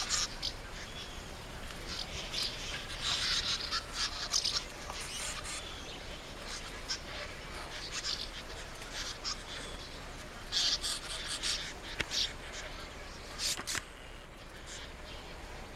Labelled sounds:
Common House Martin (Delichon urbicum)
- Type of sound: call